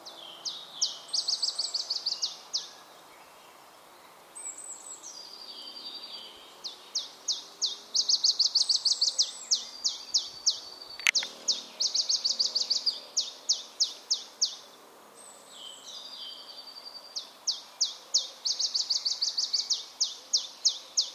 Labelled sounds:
Iberian Chiffchaff (Phylloscopus ibericus)
- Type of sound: song